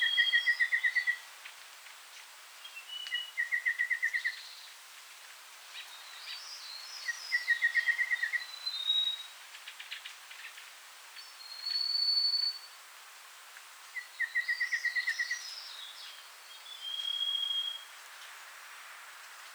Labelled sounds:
Golden Babbler (Cyanoderma chrysaeum)
- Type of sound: song